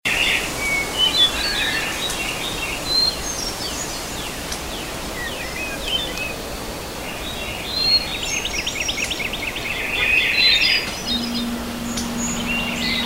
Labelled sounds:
Hermit Thrush (Catharus guttatus)
- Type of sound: song
- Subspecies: faxoni
- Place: Knoxville, Tennessee, United States
- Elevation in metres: 100
- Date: 2012-04-28
- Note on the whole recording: bird singing from the poplar in the back yard, probably the same bird from the morning